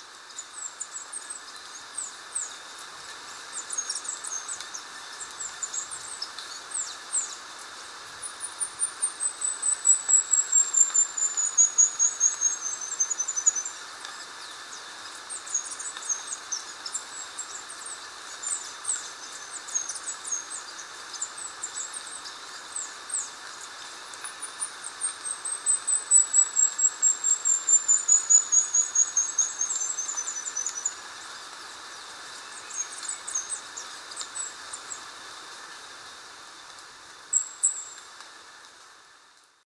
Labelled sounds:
Indigo Flowerpiercer (Diglossa indigotica)